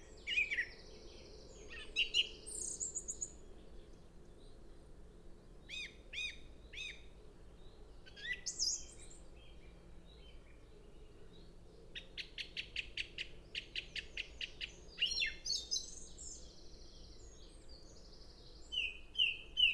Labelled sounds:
Song Thrush (Turdus philomelos)
- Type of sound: song